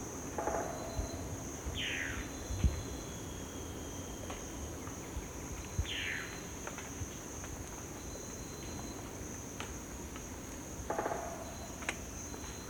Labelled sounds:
Reddish-winged Bare-eye (Phlegopsis erythroptera)